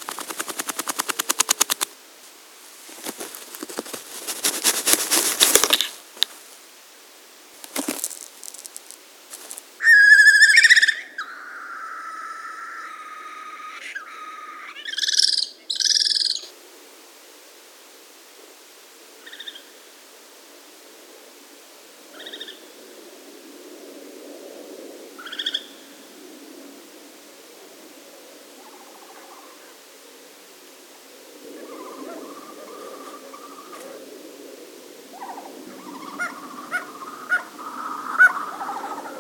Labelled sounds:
Northern Hawk-Owl (Surnia ulula)